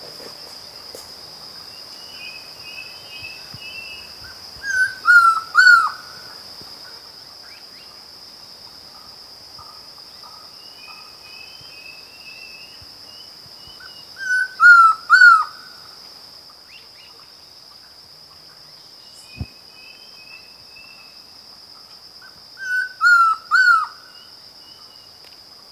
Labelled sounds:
Chestnut-crowned Antpitta (Grallaria ruficapilla)
- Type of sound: song
- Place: Area de Conservación Privada San Antonio, Peru
- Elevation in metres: 2100
- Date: 2013-08-13 18:30